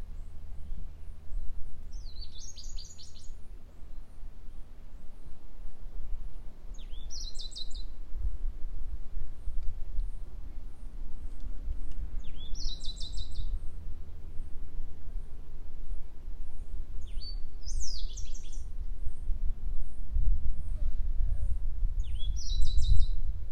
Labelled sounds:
Tricolored Brushfinch (Atlapetes tricolor)
- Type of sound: song